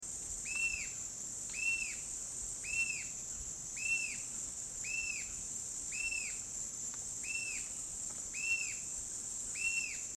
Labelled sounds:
Bronzy Jacamar (Galbula leucogastra)
- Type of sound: call
- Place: Brazil Reserva Biologica da Campina, north of Manaus, Brazil
- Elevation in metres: 140
- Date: 2005-09-29 15:00